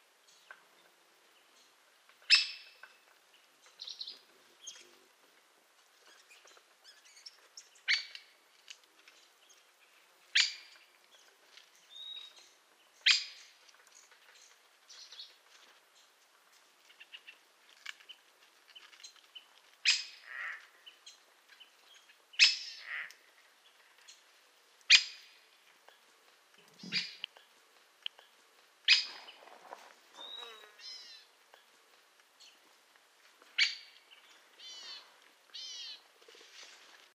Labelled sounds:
Squirrel Cuckoo (Piaya cayana)
- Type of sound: call